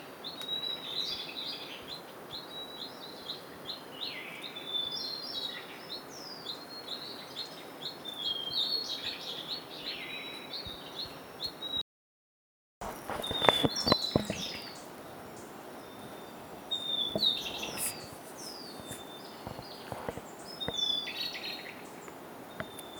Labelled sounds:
Taiwan Shortwing (Brachypteryx goodfellowi)
- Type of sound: song
- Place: Alishan Township, Chiayi County, Taiwan Province, Taiwan
- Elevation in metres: 2900
- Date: 2018-06-21 07:14
- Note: Typical song